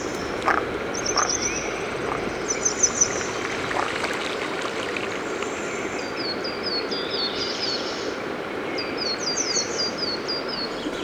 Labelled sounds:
Common Merganser (Mergus merganser)
- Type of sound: call
- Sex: female
- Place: Road to Teplie Ozera, Irkutsk Oblast, Russian Federation
- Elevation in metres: 480
- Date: 2019-06-20 05:00